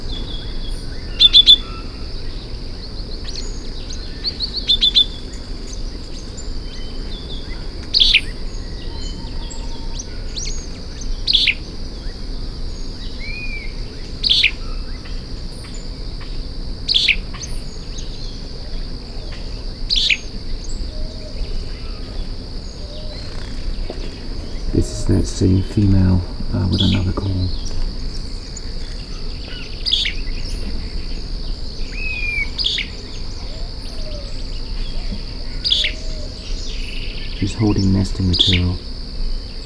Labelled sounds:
Yellow-throated Euphonia (Euphonia hirundinacea)
- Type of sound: alarm call, call
- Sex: female
- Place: Puntarenas, Costa Rica
- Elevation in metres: 1400
- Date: 2013-05-26 07:00